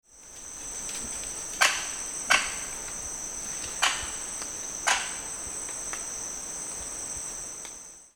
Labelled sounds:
Green Oropendola (Psarocolius viridis)
- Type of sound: call, song
- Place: Roura, crique Nancibo, French Guiana
- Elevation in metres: 40
- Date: 2011-10-19